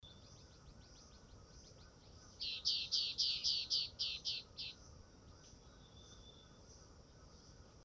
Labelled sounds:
Nepal Fulvetta (Alcippe nipalensis)
- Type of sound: call, song
- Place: Kechuperi, West Sikkim, Sikkim, India
- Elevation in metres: 2200
- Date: 2017-06-01 08:01